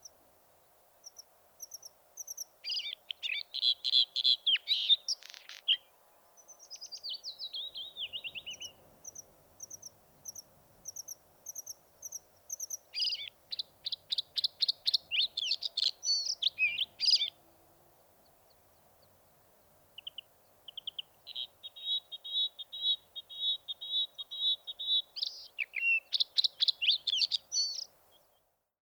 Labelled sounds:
Bluethroat (Luscinia svecica)
- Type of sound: song